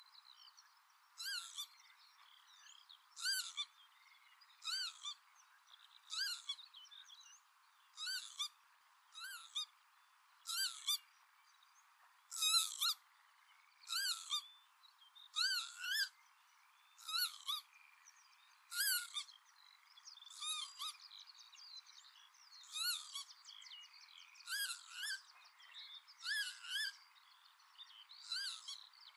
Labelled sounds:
Northern Lapwing (Vanellus vanellus)
- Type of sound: call
- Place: Dahme-Spreewald (near Heidesee), Brandenburg, Germany
- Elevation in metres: 40
- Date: 2022-05-11 10:25